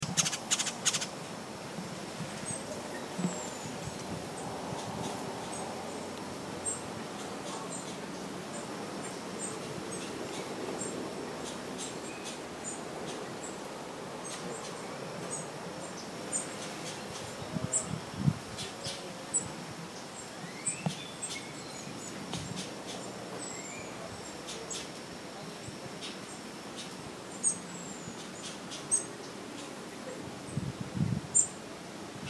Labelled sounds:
Yucatan Woodpecker (Melanerpes pygmaeus)
- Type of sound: call
- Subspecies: pygmaeus
- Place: El Cedral, Cozumel, Quintana Roo, Mexico
- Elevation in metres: 10
- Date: 2017-12-13 10:19